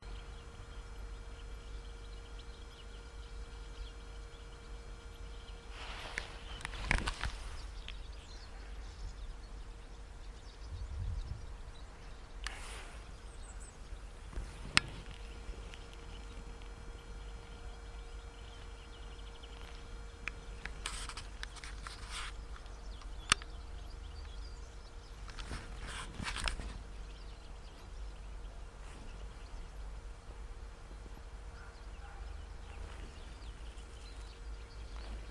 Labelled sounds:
European Goldfinch (Carduelis carduelis)
- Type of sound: song
- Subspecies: carduelis
- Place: Gmina Kęty (near Kęty), Powiat oświęcimski, Małopolskie, Poland
- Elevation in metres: 280
- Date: 2022-01-18 15:15